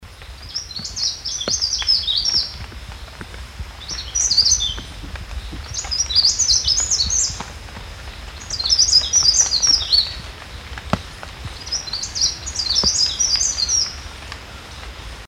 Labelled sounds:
Makira Leaf Warbler (Phylloscopus makirensis)
- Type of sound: song
- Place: Baranaigasi Ridge, Makira, Solomon Islands
- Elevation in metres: 900
- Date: 2006-12-02 06:30
- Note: Tape ref. B 451-456